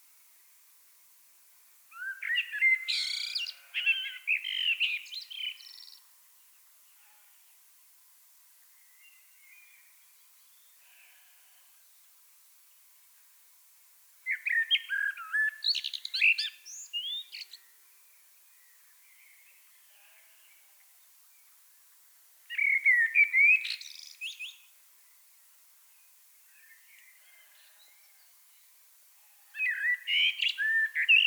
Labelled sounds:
Common Blackbird (Turdus merula)
- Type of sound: song